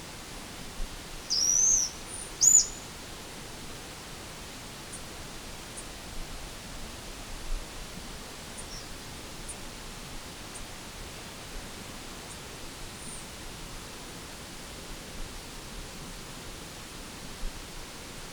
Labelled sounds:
Slaty-backed Chat-Tyrant (Ochthoeca cinnamomeiventris)
- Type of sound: song